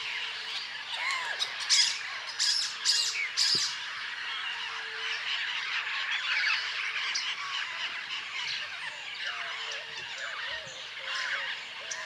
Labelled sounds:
White-fronted Amazon (Amazona albifrons)
- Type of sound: call